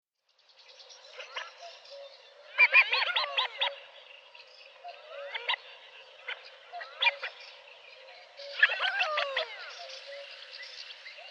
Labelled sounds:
Common Pochard (Aythya ferina)
- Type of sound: call
- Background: Rietzanger)
- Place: Achterhaven Zeebrugge, West-Vlaanderen, Belgium
- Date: 2008-05-18 04:50